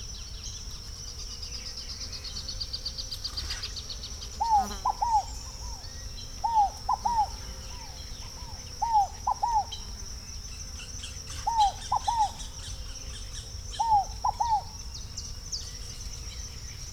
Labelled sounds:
Scaled Dove (Columbina squammata)
- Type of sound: song